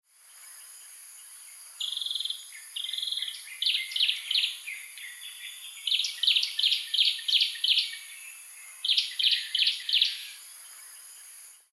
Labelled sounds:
Mountain Masked Apalis (Apalis personata)
- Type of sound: song
- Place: Mubwindi trail, Ruhija, Bwindi Impenetrable Forest, Uganda
- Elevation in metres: 2200
- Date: 2015-02-27 12:05
- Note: Same individual as in XC239705. Habitat: swamp, primary montane forest